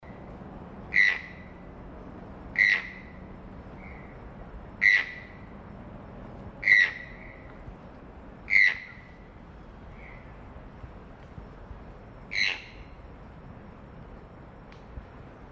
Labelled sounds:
Channel-billed Toucan (Ramphastos vitellinus)
- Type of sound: call
- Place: Tijuca National Park - RJ, Brazil
- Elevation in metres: 500
- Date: 2009-05-03 11:50